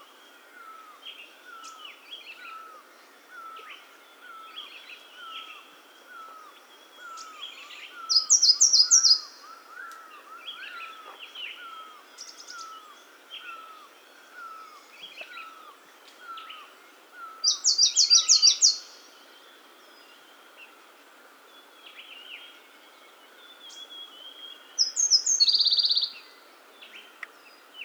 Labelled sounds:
Grey-cheeked Warbler (Phylloscopus poliogenys)
- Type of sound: song